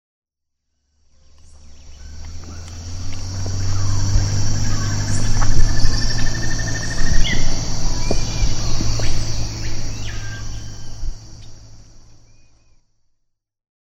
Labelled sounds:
Greyish Mourner (Rhytipterna simplex)
- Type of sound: song
- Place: Presidente Figueiredo, Amazonas, Brazil
- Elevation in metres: 50
- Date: 2010-07-25 08:20
- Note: up 30m. on the canopy